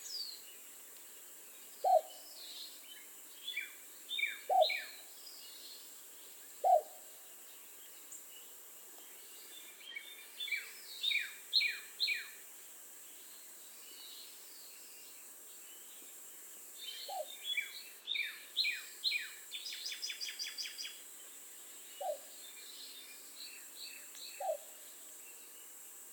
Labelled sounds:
Russet-crowned Motmot (Momotus mexicanus)
- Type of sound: call